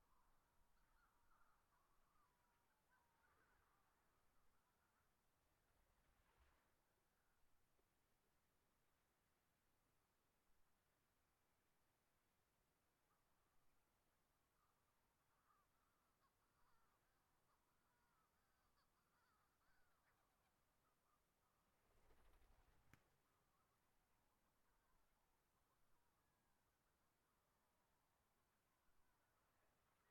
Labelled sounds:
Manx Shearwater (Puffinus puffinus)